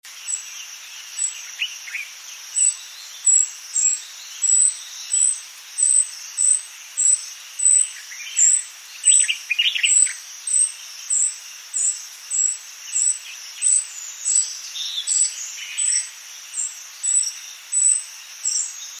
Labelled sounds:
Green-winged Pytilia (Pytilia melba)
- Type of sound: call
- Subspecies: melba
- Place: Popa Falls, Namibia
- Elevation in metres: 1000
- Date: 2009-11-22 7:28